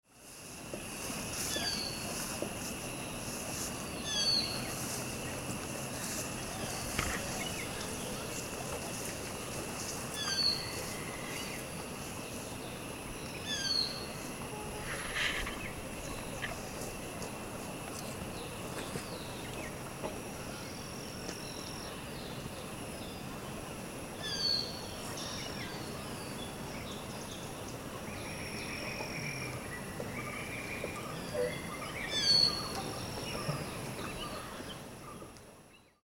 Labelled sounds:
Southern Hill Myna (Gracula indica)
- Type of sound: call
- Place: Idukki, Kerala, India
- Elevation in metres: 1500
- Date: 2014-11-29 15:42